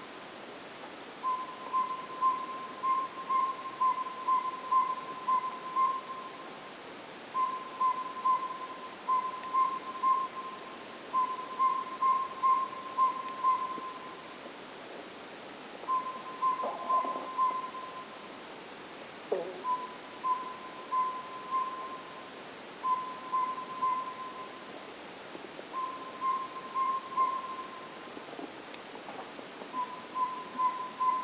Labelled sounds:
Northern Saw-whet Owl (Aegolius acadicus)
- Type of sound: song